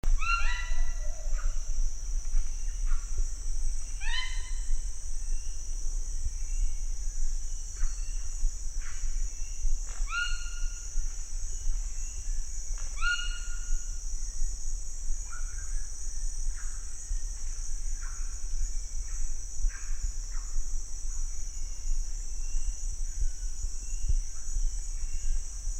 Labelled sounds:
White-throated Toucan (Ramphastos tucanus)
- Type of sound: song
- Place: Manaus, Amazonas, Brazil
- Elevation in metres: 120
- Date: 2011-01-23 08:30